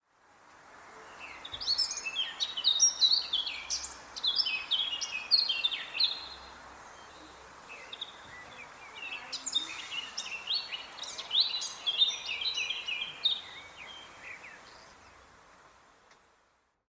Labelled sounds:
Eurasian Blackcap (Sylvia atricapilla)
- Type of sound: song
- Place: Langgewann, Heidelberg, Baden-Württemberg, DE, Germany
- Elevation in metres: 110
- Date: 2021-03-31 18:53